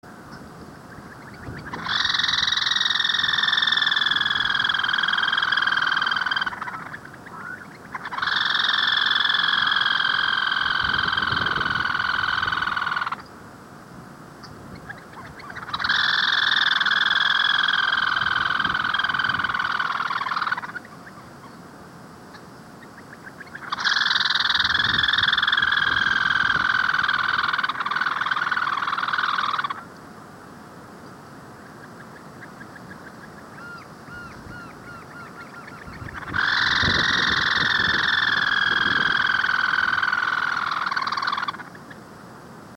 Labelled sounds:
Rufous-sided Crake (Laterallus melanophaius)
- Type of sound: duet, song
- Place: Reserva Biológica do Mato Grande - Arroio Grande, Rio Grande do Sul, Brazil
- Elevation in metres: 0
- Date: 2008-09-14 11:16